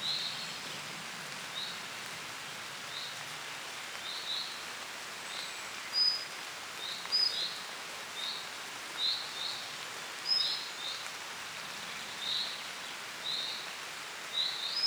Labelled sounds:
Collared Flycatcher (Ficedula albicollis)
- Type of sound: song